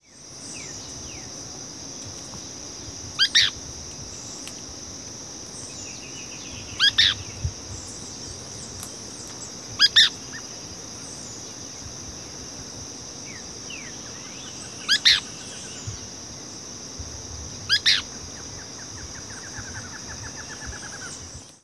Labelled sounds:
Pale-breasted Spinetail (Synallaxis albescens)
- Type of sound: song
- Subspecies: insignis
- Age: adult
- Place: Laguna verde, vereda El Hatillo, El Peñón, Cundinamarca, Colombia
- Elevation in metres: 1500
- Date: 2021-05-08 07:40